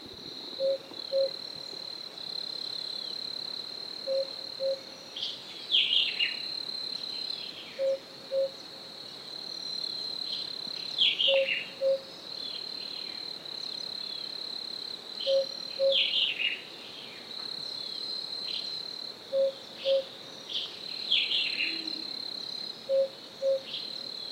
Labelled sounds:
Sunda Cuckoo (Cuculus lepidus)
- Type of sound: song
- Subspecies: lepidus
- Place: Kelimutu, Kabupaten Ende, Nusa Tenggara Timur, Indonesia
- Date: 1998-08-22